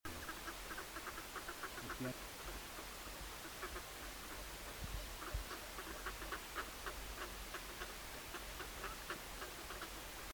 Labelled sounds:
Northern Shoveler (Spatula clypeata)
- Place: saldi pond, India
- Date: 2011-11-12